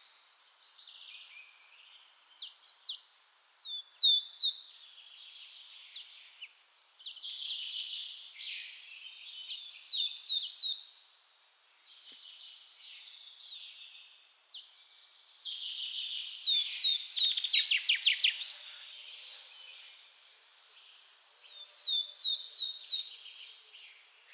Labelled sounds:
Willow Tit (Poecile montanus)
- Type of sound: song